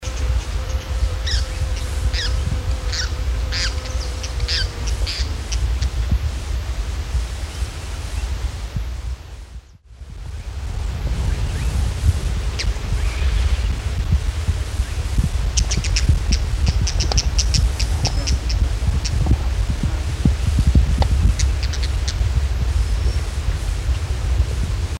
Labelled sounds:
Chestnut-collared Swift (Streptoprocne rutila)
- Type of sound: call, flight call, flight calls, chase calls
- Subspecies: brunnitorques
- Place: Loja: Bosque de Hanne, 2 km WSW Utuana, Ecuador
- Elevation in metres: 2500
- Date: 2003-02-14 10:15